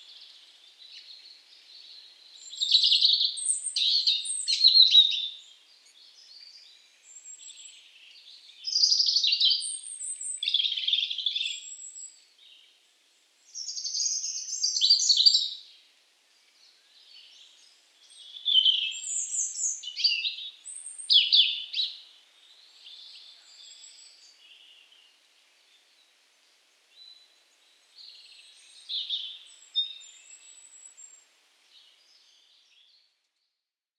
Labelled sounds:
European Robin (Erithacus rubecula)
- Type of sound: song